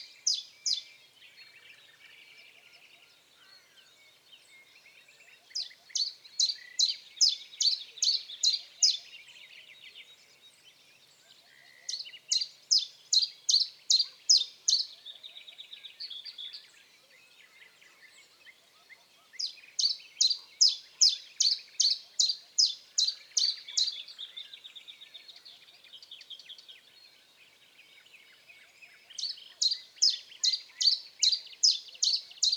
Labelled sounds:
Common Chiffchaff (Phylloscopus collybita)
- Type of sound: song